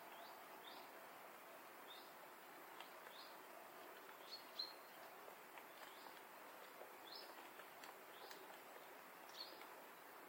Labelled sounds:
Common Chaffinch (Fringilla coelebs)
- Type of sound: call